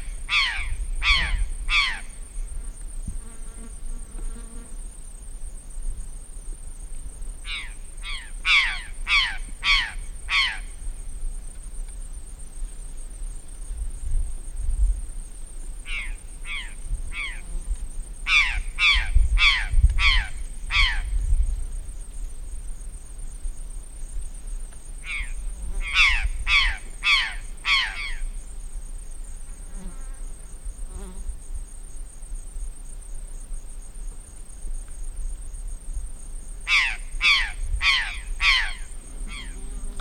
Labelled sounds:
Curl-crested Jay (Cyanocorax cristatellus)